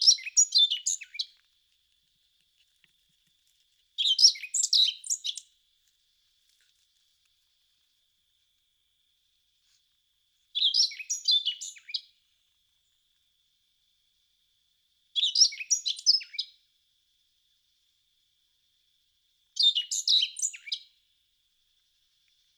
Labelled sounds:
Orange-billed Nightingale-Thrush (Catharus aurantiirostris)
- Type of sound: song